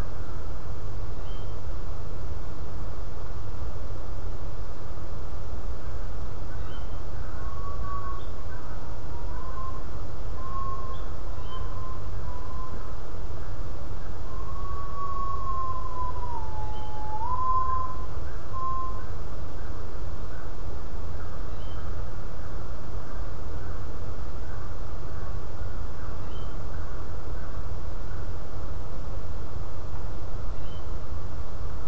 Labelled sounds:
Black Tinamou (Tinamus osgoodi)
- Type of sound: song